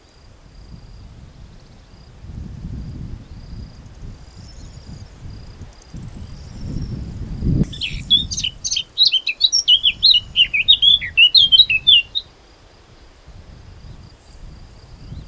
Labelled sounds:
Eurasian Blackcap (Sylvia atricapilla)
- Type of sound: song